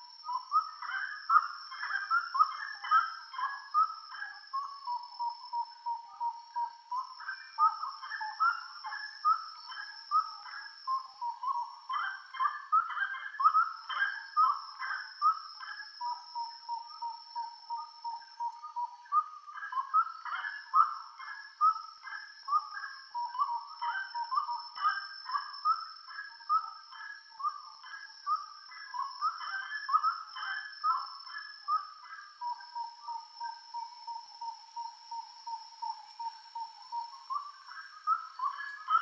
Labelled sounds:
Grey-cowled Wood Rail (Aramides cajaneus)